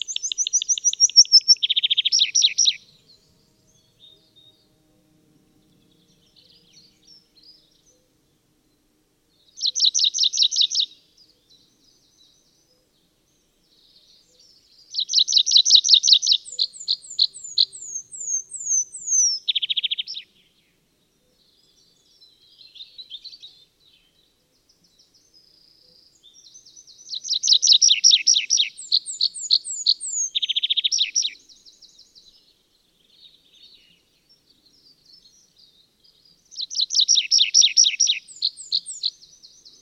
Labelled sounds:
Tree Pipit (Anthus trivialis)
- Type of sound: song